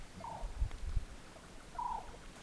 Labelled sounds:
Scaled Dove (Columbina squammata)
- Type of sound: call
- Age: adult
- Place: Porto Franco, Maranhão Ecopousada Brasil, Brazil
- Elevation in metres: 280
- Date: 2022-12-02 11:00
- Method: in the hand